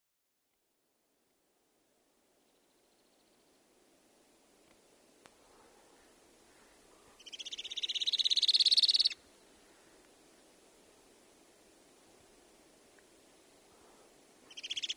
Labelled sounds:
Cordilleran Canastero (Asthenes modesta)
- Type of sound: song
- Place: Farellones-Valle Nevado Road, Chile
- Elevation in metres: 2400
- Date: 2007-11-01 8:00